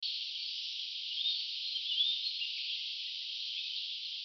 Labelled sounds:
White-browed Crombec (Sylvietta leucophrys)
- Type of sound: song
- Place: Gwassi Hills, Kenya
- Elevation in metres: 2000
- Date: 2014-11-05 11:00
- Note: Distant and low quality uploaded for documentary purposes. Distinct combination of rolling high-pitched trills ending in punctuated "pee-pop" notes. Not dissimilar to phrases by birds elsewhere in highland Kenya